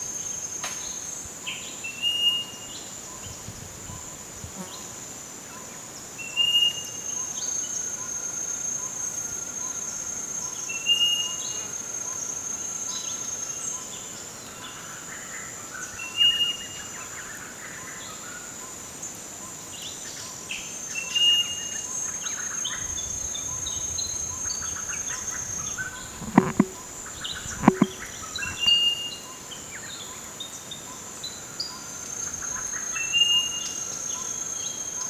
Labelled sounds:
Blackcap Illadopsis (Illadopsis cleaveri)
- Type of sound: call